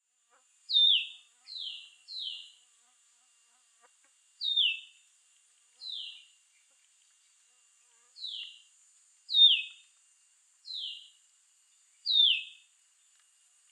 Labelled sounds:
Buff-breasted Babbler (Pellorneum tickelli)
- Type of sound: song
- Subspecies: fulvum
- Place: Tad Kuang Si (spring area), Luang Prabang, Laos
- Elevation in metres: 600
- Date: 2023-09-15 08:30
- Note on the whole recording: 2-3 birds singing